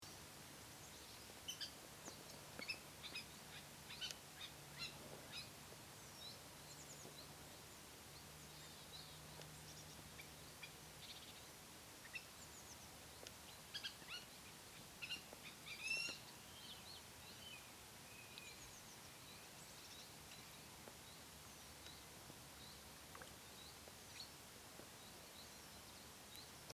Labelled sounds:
Water Rail (Rallus aquaticus)
- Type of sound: call
- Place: Alatskivi Parish, Tartu County, Estonia
- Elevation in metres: 30
- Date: 2013-09-01 10:00
- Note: "Tjyk"-type calls